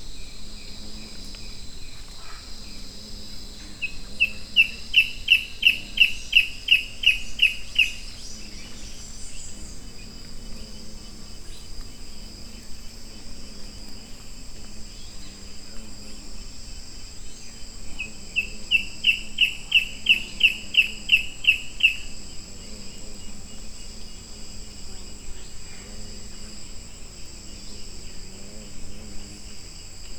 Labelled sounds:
Bamboo Antshrike (Cymbilaimus sanctaemariae)
- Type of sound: song